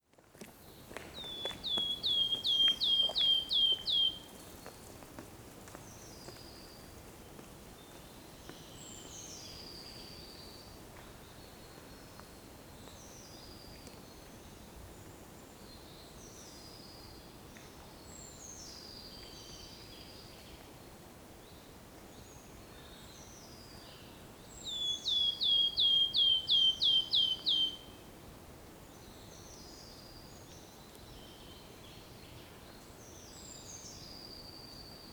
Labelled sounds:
Wood Warbler (Phylloscopus sibilatrix)
- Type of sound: song
- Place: Naturpark Stromberg-Heuchelberg, Baden-Württemberg, Germany
- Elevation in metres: 400
- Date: 2017-05-12 17:22